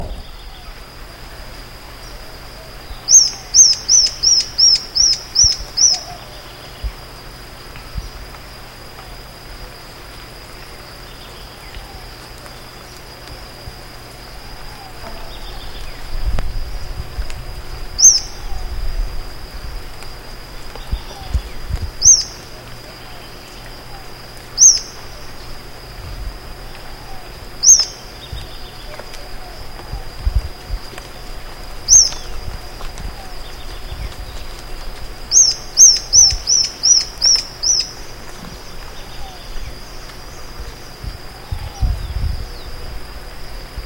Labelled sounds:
White-fronted Tyrannulet (Phyllomyias zeledoni)
- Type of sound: song
- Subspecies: leucogonys
- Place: Macas / Cerro El Quílamo, Ecuador
- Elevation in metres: 1000
- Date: 2011-05-22
- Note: White-fronted Tyrannulet. Recognized as a full specie by Ridgely and Tudor 2009